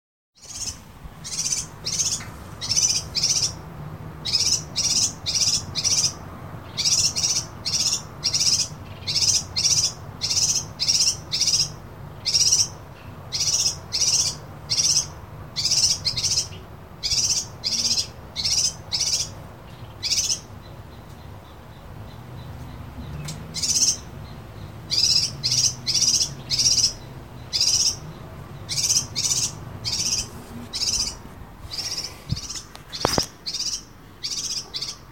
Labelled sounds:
Collared Sunbird (Hedydipna collaris)
- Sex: male
- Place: Durban Metro (near Gillitts), Durban Metro, KwaZulu-Natal, South Africa
- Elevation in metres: 600
- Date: 2019-04-06 11:00
- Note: Unmodified recording. Vocalising while moving repeatedly in a Metarungia longistrobus bush